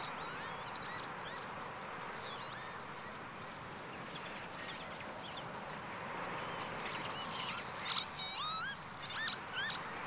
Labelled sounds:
Northern Lapwing (Vanellus vanellus)
- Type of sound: nocturnal flight call